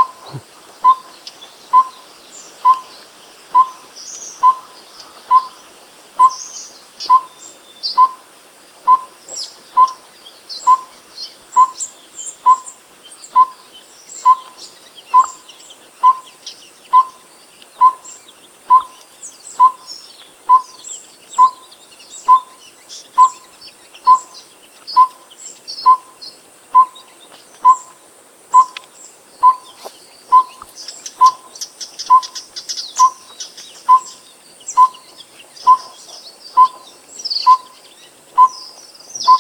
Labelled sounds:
Red-rumped Tinkerbird (Pogoniulus atroflavus)
- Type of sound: song